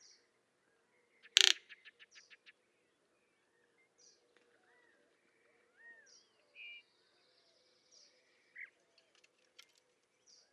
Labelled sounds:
Greater Roadrunner (Geococcyx californianus)
- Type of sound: bill rattle